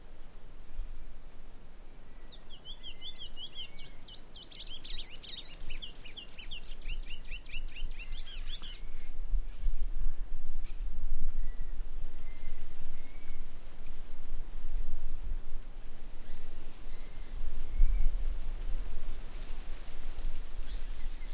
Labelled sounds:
Grey Seedeater (Sporophila intermedia)
- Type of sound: song
- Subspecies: intermedia
- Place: Honey Pond, Karanambu Ranch, Guyana
- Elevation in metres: 100
- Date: 2010-03-19 08:00
- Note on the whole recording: natural vocalization, very complex song, almost sounds like an imitatation of Rusty-margined Flycatcher and Tropical Kingbird in the middle!